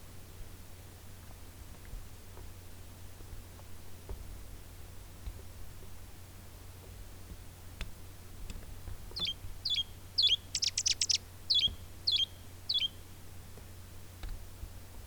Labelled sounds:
Black-hooded Sierra Finch (Phrygilus atriceps)
- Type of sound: song